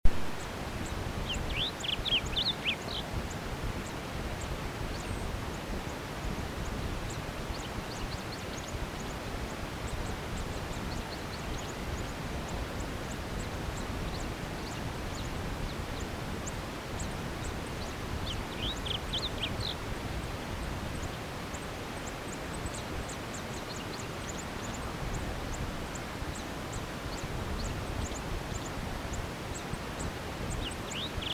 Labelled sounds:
Botteri's Sparrow (Peucaea botterii)
- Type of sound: call, song
- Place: Hwy 338 MM 13, Hidalgo County, New Mexico, United States
- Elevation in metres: 1400
- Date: 2016-09-03 07:15
- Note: Up to 4 birds heard singing. This is a "traditional" location for the species, though conventional wisdom is these species leave by this time